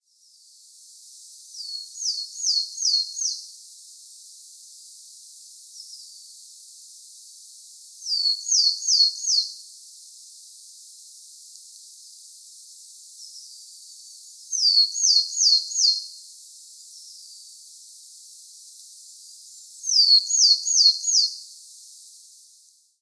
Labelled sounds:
Willow Tit (Poecile montanus)
- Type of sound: song
- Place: Riesewohld, Dithmarschen, Schleswig-Holstein, Germany
- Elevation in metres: 25
- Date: 2008-02-08
- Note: in needle forest